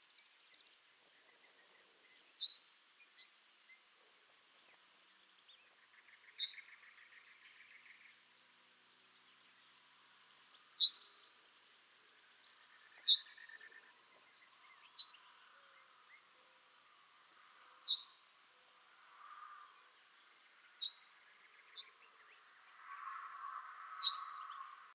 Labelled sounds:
Eastern Meadowlark (Sturnella magna)
- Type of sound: call